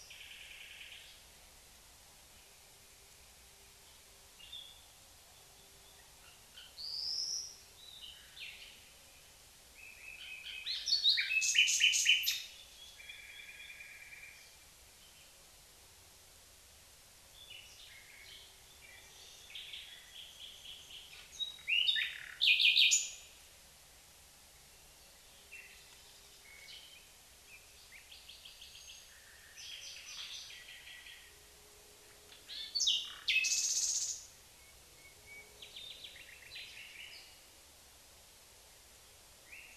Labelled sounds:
Common Nightingale (Luscinia megarhynchos)
- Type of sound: song